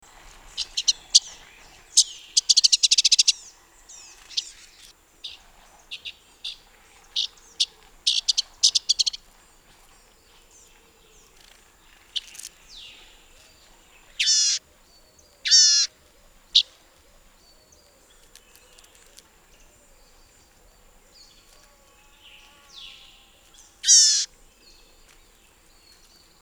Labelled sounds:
Blue-grey Gnatcatcher (Polioptila caerulea)
- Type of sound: call
- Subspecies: caesiogaster
- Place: Maiden Hair Coppice, North Andros, Bahamas
- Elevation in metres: 20
- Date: 2016-05-22 06:40
- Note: calls from the same bird as in XC331773, in response to pishing